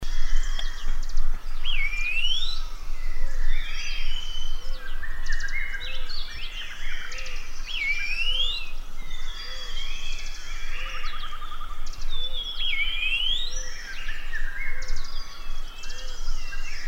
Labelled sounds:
Blue-winged Laughingthrush (Trochalopteron squamatum)
- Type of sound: call
- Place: Eaglenest Wildlife Sanctuary, Arunachal Pradesh, India
- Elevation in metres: 2100
- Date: 2011-04-23 07:10